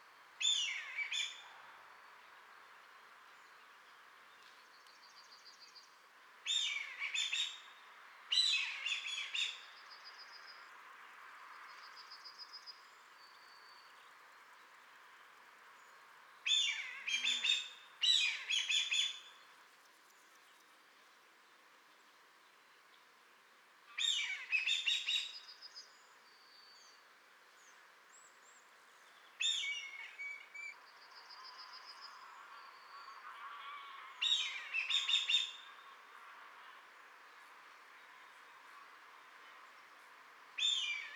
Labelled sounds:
Black Kite (Milvus migrans)